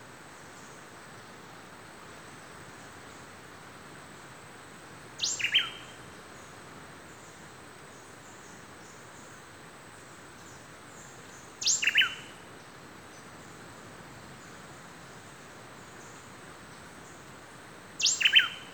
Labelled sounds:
Bay Wren (Cantorchilus nigricapillus)
- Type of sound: song